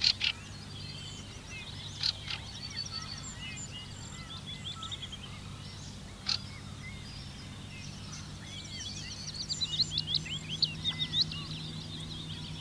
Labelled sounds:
Fieldfare (Turdus pilaris)
- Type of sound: call